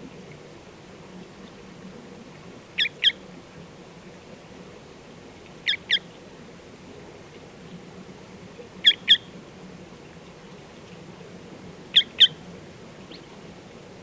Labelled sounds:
Zimmer's Tapaculo (Scytalopus zimmeri)
- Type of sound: call